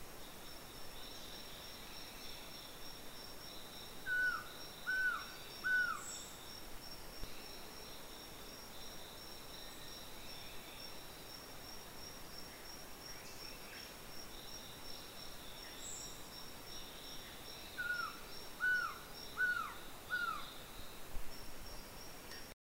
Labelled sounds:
Black-throated Trogon (Trogon rufus)
- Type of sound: song